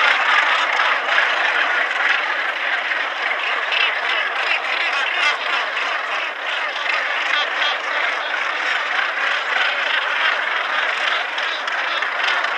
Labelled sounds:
Northern Gannet (Morus bassanus)
- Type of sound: call